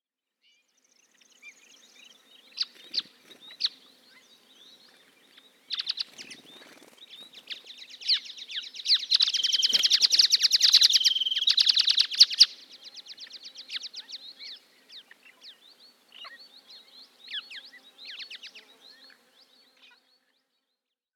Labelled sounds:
Yellow-plumed Honeyeater (Ptilotula ornata)
- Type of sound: alarm call, call
- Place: Gluepot, South Australia, Australia
- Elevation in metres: 70
- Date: 2016-09-01 08:30